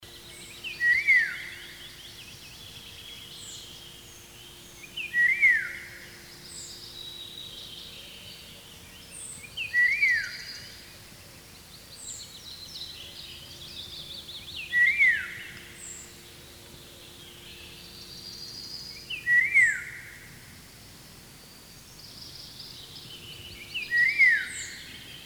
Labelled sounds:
Eurasian Golden Oriole (Oriolus oriolus)
- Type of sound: song
- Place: Vombs Fure, Sweden
- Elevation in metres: 38
- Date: 2011-06-07 11:00